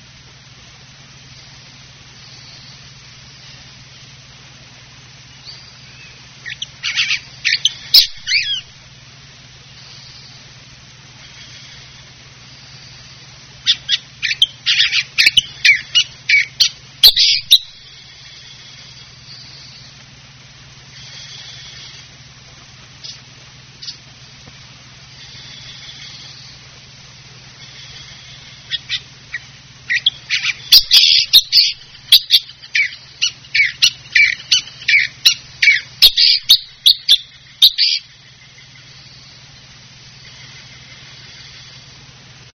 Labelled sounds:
California Thrasher (Toxostoma redivivum)
- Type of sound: song